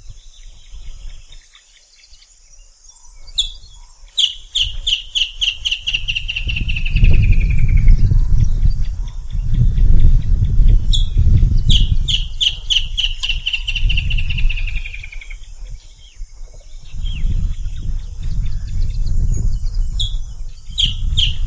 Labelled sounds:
Mangrove Kingfisher (Halcyon senegaloides)
- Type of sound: call